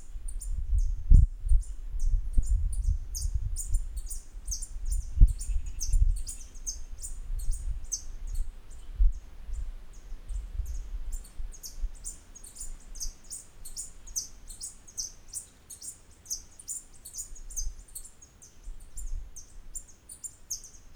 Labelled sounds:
Lesser Violetear (Colibri cyanotus)
- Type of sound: song